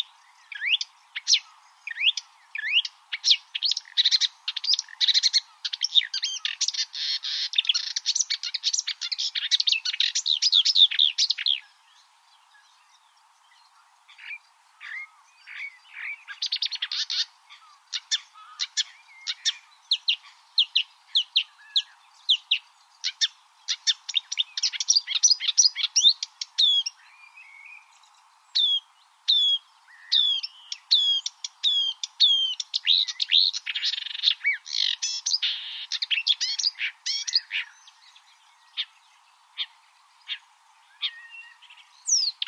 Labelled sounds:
Marsh Warbler (Acrocephalus palustris)
- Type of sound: song